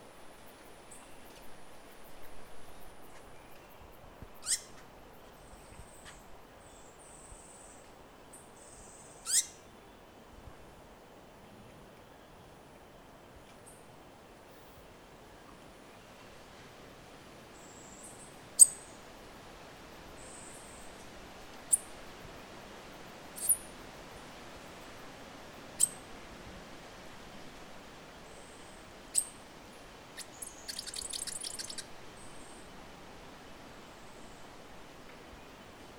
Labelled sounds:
Scarlet-thighed Dacnis (Dacnis venusta)